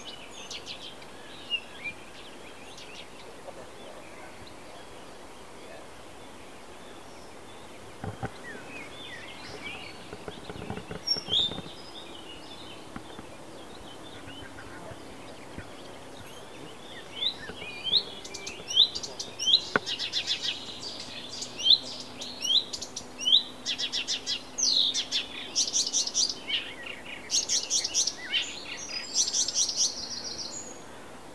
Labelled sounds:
Blyth's Reed Warbler (Acrocephalus dumetorum)